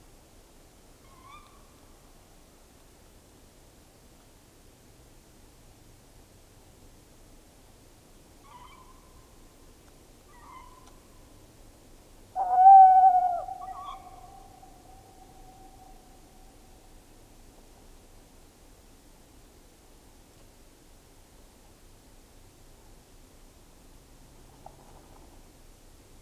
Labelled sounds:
Tawny Owl (Strix aluco)